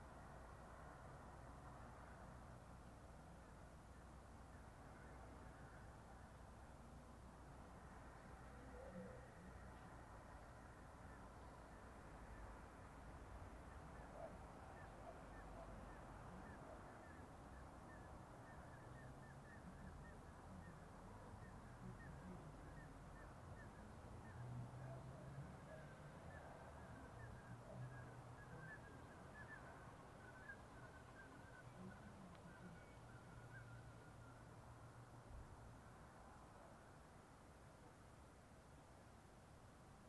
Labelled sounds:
Common Scoter (Melanitta nigra)
- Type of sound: nocturnal flight call
- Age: adult
- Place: Great Britain (near Banbury), Oxfordshire, England, United Kingdom
- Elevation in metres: 100
- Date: 2021-03-22 22:40
- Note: Includes two 'long calls' (Female?) towards the end